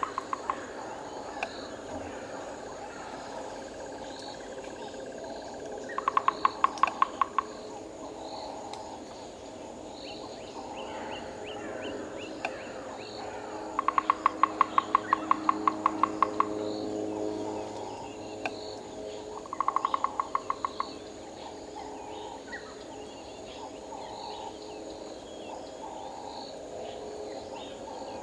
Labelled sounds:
Bearded Woodpecker (Chloropicus namaquus)
- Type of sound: drumming